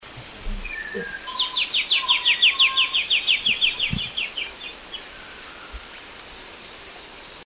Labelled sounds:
White-shouldered Triller (Lalage sueurii)
- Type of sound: song
- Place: camplong Timor, Indonesia
- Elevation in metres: 110
- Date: 2015-06-20 08:30